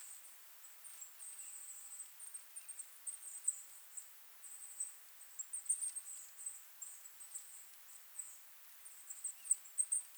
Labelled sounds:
Golden-crowned Kinglet (Regulus satrapa)
- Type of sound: call
- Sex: female, male
- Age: adult
- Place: Gatton Creek Trailhead, Quinault, Grays Harbor County, Washington, United States
- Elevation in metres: 60
- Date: 2021-10-19 12:30